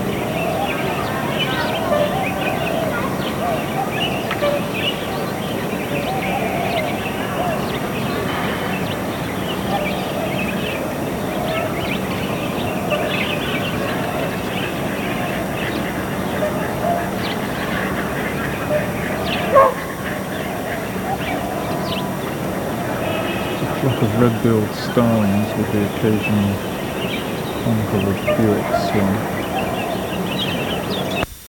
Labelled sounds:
Red-billed Starling (Spodiopsar sericeus)
- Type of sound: call